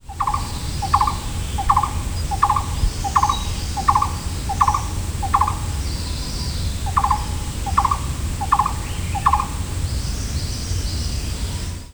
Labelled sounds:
Blue-throated Barbet (Psilopogon asiaticus)
- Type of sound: song
- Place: Chiang Mai, Amphoe Mueang Chiang Mai, Chang Wat Chiang Mai, Thailand
- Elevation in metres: 1100
- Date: 1991-03-18